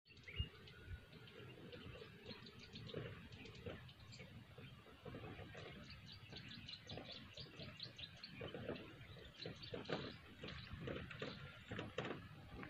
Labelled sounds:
Tawny-flanked Prinia (Prinia subflava)
- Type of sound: call
- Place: Mandegee farm, oloitoktok, Kenya
- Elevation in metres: 1500
- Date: 2020-08-10